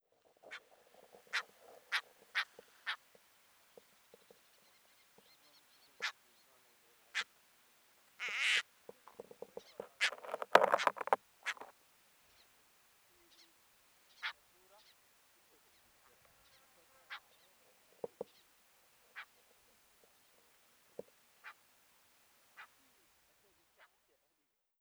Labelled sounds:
Caspian Tern (Hydroprogne caspia)
- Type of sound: alarm call, flight call
- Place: Sharma, Duba, Tabuk Province, Saudi Arabia
- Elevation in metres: 0
- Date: 2023-03-22 08:30